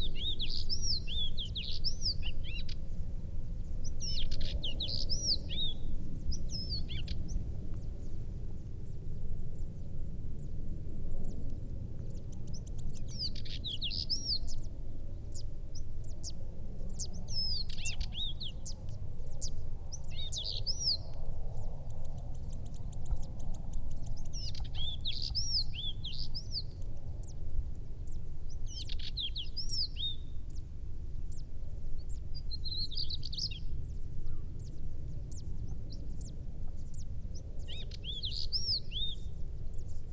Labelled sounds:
European Stonechat (Saxicola rubicola)
- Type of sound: song